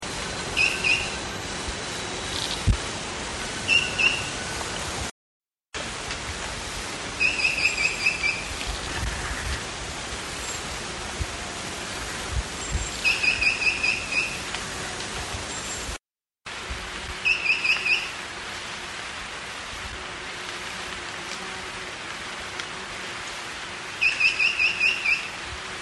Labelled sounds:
Dwarf Tyrant-Manakin (Tyranneutes stolzmanni)
- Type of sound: call
- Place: Tuichi-Hondo, 30 km se of Chalalan; Madidi NP, La Paz, Bolivia
- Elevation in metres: 350
- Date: 2001-03-05 10:50
- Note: Certainty: 99%. Not seen. Identified after comparison with the recording of Calls? on Cornell's Voices of Amazonian Birds Vol. 3